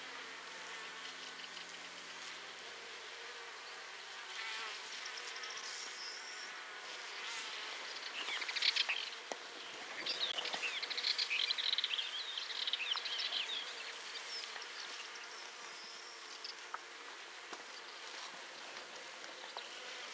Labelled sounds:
Dartford Warbler (Curruca undata)
- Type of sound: alarm call, call, song
- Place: Opoul-Périllos, Pyrénées-Orientales, Languedoc-Roussillon, France
- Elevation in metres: 300
- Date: 2018-05-20 10:00